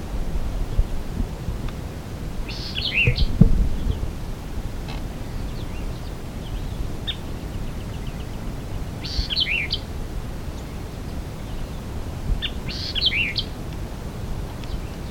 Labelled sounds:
White-eyed Vireo (Vireo griseus)
- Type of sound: song